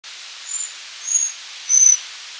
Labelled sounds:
Saw-billed Hermit (Ramphodon naevius)
- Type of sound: song
- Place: Estação Ecológica de Santa Lúcia, Santa Teresa, Espírito Santo, Brazil
- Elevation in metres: 700
- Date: 2013-12-04 10:05